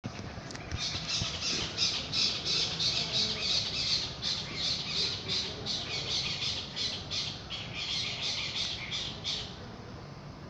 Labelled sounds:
Spotted Owlet (Athene brama)
- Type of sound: call
- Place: Bengaluru, Bengaluru, Karnataka, India
- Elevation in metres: 950
- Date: 2015-11-24 16:30